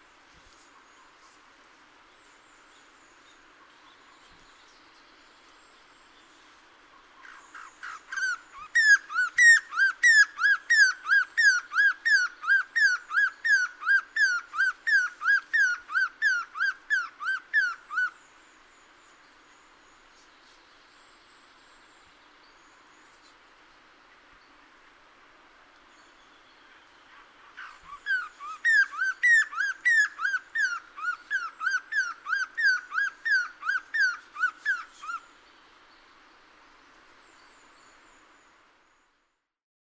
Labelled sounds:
Brown Mesite (Mesitornis unicolor)
- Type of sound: song